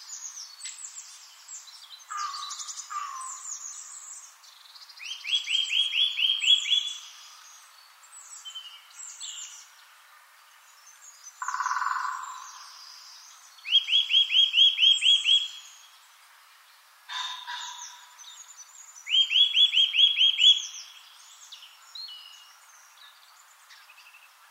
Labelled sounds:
Eurasian Nuthatch (Sitta europaea)
- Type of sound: song